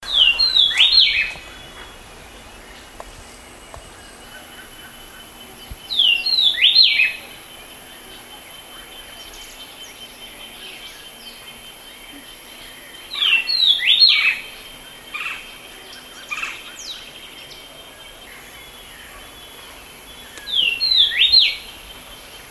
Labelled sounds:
Spot-breasted Wren (Pheugopedius maculipectus)
- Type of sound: song
- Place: Kingfisher Lodge, Cano Negro, Alajuela, Costa Rica
- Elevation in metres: 50
- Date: 2015-05-24 05:30